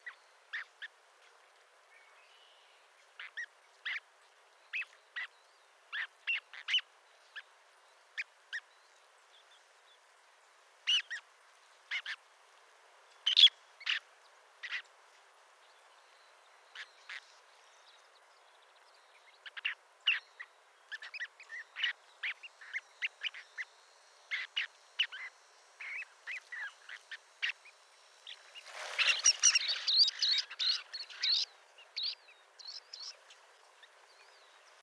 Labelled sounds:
Dunlin (Calidris alpina)